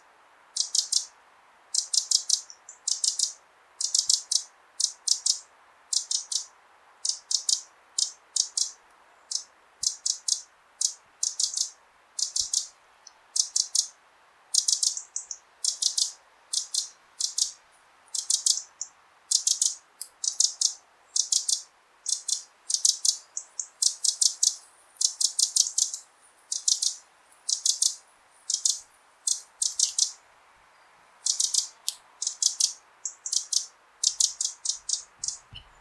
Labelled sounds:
Eurasian Wren (Troglodytes troglodytes)
- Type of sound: alarm call
- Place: Limoges, Haute-Vienne, Nouvelle-Aquitaine, France
- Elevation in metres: 220
- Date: 2018-10-29 12:30